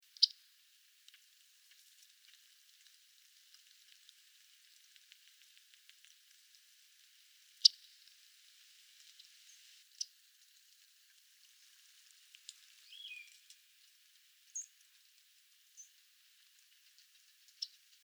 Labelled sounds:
Myrtle Warbler (Setophaga coronata)
- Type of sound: call
- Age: adult
- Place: San Bernardino National Wildlife Refuge, Cochise County, Arizona, United States
- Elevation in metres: 1100
- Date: 2019-12-20 12:09
- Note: calling while foraging; wintering individual